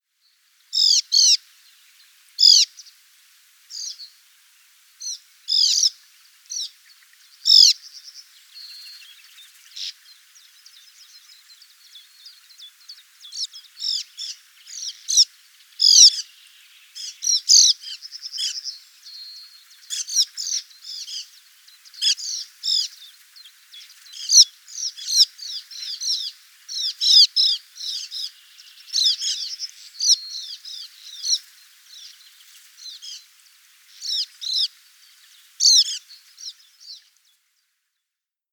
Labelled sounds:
Sand Martin (Riparia riparia)
- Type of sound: alarm call, flight call, song
- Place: Levanger, Nord-Trøndelag, Norway
- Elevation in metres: 100
- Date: 2015-07-06 06:00